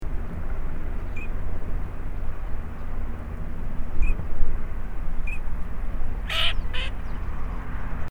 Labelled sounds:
Eurasian Teal (Anas crecca)
- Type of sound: call
- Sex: female, male
- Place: Pier (near Virkie), Shetland Islands, Scotland, United Kingdom
- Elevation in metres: 0
- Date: 2020-11-24 09:00
- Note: Three calls from male followed by loud call from female